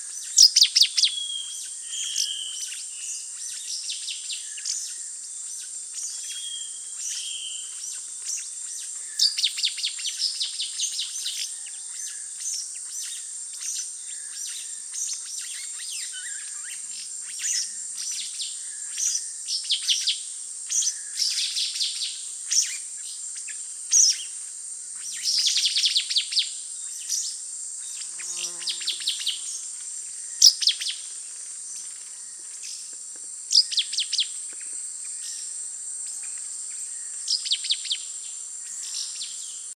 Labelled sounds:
Yellow-green Grosbeak (Caryothraustes canadensis)